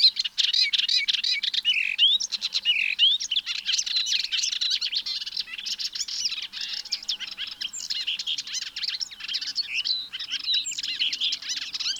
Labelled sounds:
Melodious Warbler (Hippolais polyglotta)
- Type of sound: song